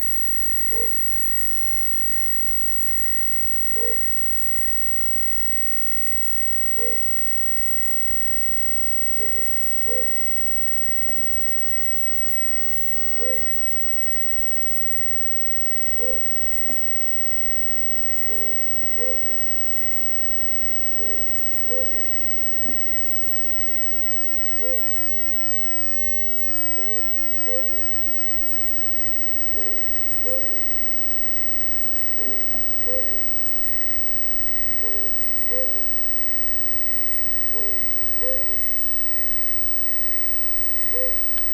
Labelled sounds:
Flammulated Owl (Psiloscops flammeolus)
- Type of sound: call
- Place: Angeles Crest Highway mile 65.92, San Gabriel Mountains, Los Angeles County, California, United States
- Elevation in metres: 2200
- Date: 2013-07-23 23:30
- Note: This is a flammulated owl recorded at a range of about 15 meters in an area with white firs, sugar pines, and Jeffrey pines. The bird was perched in a white fir roughly 10 meters up (slightly less than half way between the ground and the top). Numerous insects are also audible. Processing: I edited out some of the beginning and end of the file and amplified it by a factor of four. Equipment: Olympus LS-10 equipped with a Sennheiser MKE-400 short shotgun microphone. Conditions: clear sky, full moon (which was well up in the east), winds almost calm, temperature about 17 C. We originally played a flammulated recording for a few minutes, did not hear the bird, so I switched to playing a western screech owl recording. After a couple of minutes I heard the flammulated owl (we never heard any screech owls). This is a site where we've heard flammulated owl intermittently in recent years and have documented it on eBird. One or two great horned owls that were calling naturally are audible in the background